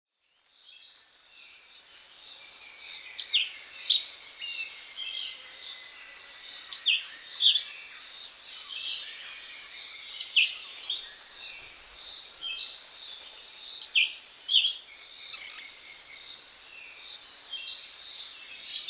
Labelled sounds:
Orange-billed Nightingale-Thrush (Catharus aurantiirostris)
- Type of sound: Song
- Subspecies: melpomene
- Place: Los Tarrales, Guatemala
- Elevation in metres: 800
- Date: 2011-04-18 07:00
- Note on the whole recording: Humid broadleaf forest. 2nd growth interspersed with coffee plantations